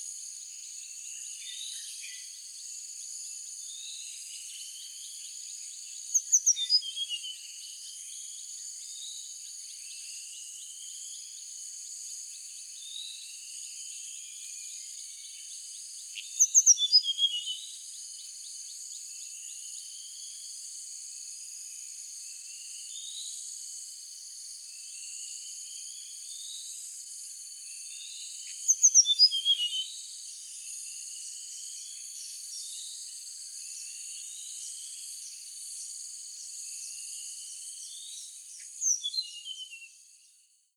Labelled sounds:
Indochinese Blue Flycatcher (Cyornis sumatrensis)
- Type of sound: song